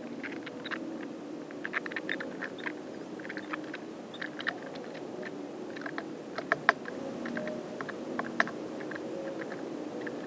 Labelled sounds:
Great Spotted Woodpecker (Dendrocopos major)